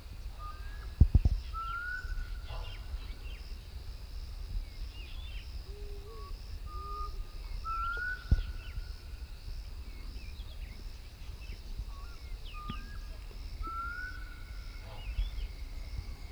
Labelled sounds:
Black Cuckoo (Cuculus clamosus)
- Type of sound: call